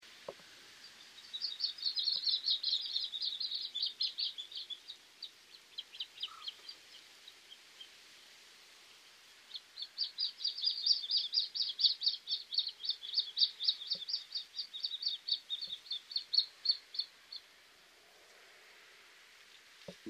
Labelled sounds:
Little Grebe (Tachybaptus ruficollis)
- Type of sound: begging call
- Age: juvenile
- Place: Hengsha Island, Shanghai, Chongming, China
- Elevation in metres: 0
- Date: 2018-07-17 10:00
- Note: BY TASCAM 70D & CICADA